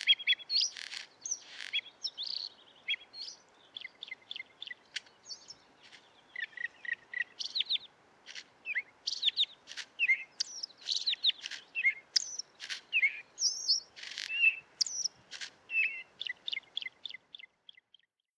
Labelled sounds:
Bluethroat (Luscinia svecica)
- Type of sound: song